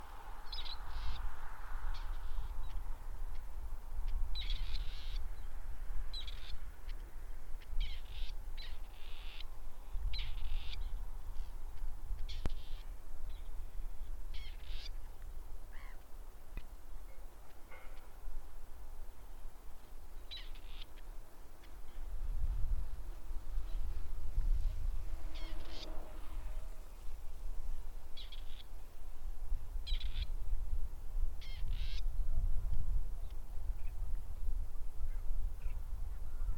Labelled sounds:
Grey Partridge (Perdix perdix)
- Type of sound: call, song
- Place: Dover District, Kent, England, United Kingdom
- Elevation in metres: 0
- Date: 2022-01-22 08:30